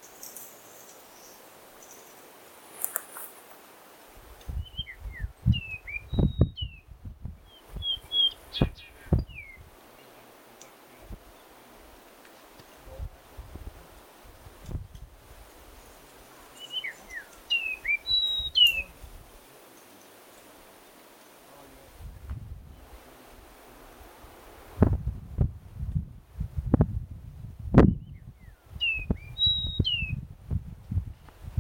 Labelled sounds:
Mountain Yellow Warbler (Iduna similis)
- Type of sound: song